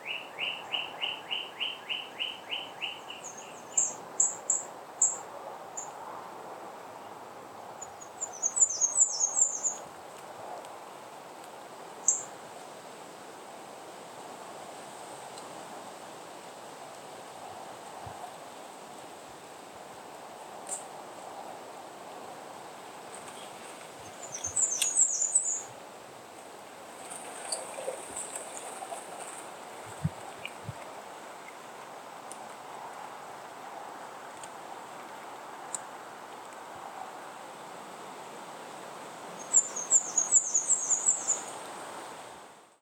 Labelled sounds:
Black-and-white Warbler (Mniotilta varia)